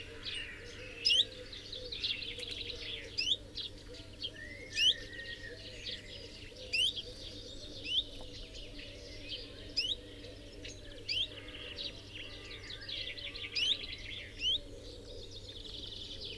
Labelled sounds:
Common Chiffchaff (Phylloscopus collybita)
- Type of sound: call